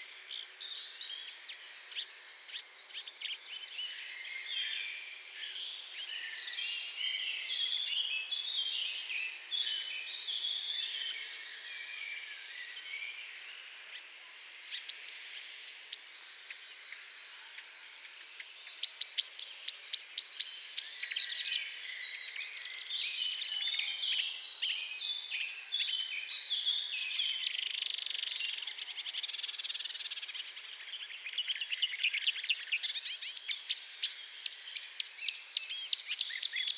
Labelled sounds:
Marsh Warbler (Acrocephalus palustris)